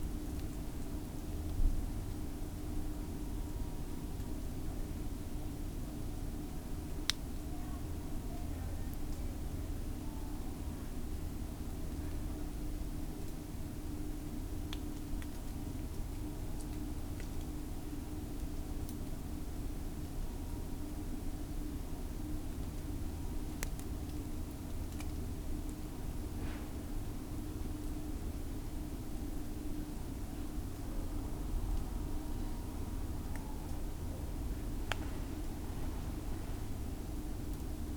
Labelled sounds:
Tawny Owl (Strix aluco)
- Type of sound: call